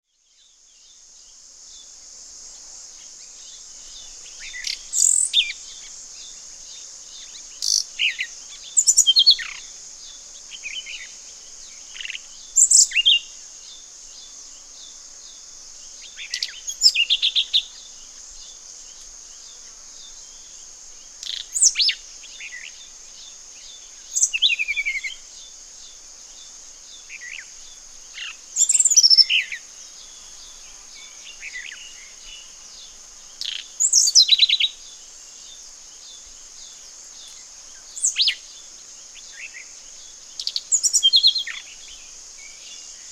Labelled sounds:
Hill Blue Flycatcher (Cyornis whitei)
- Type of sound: song
- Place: Lo Xo pass, Vietnam
- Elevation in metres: 1600